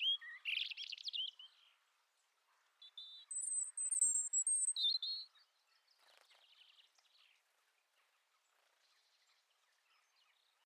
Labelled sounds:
European Robin (Erithacus rubecula)